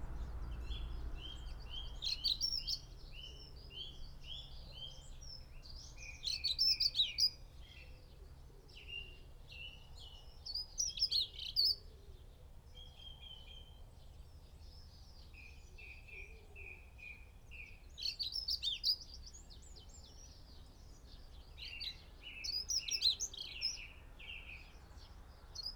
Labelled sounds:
Dunnock (Prunella modularis)
- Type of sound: song